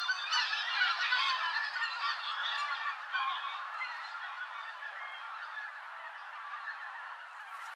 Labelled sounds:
Greater White-fronted Goose (Anser albifrons)
- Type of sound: flight call
- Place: Seeweg (near Heidesee), Brandenburg, Germany
- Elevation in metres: 40
- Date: 2020-10-27 13:08